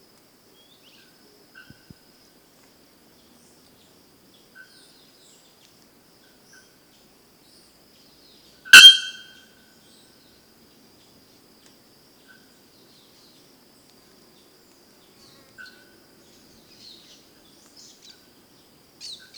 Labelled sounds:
Bare-throated Bellbird (Procnias nudicollis)